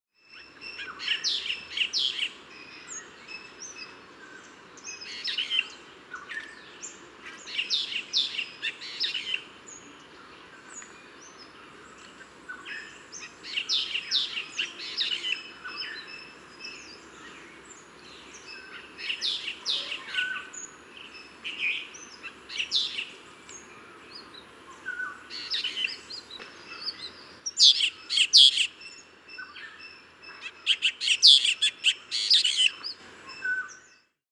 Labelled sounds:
Square-tailed Bulbul (Hypsipetes ganeesa)
- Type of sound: call
- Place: Kitulgala tea plantations, Sri Lanka
- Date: 2016-03-21 16:00